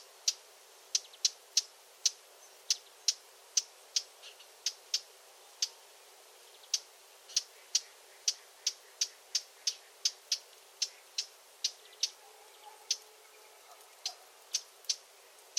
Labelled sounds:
Eurasian Blackcap (Sylvia atricapilla)
- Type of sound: call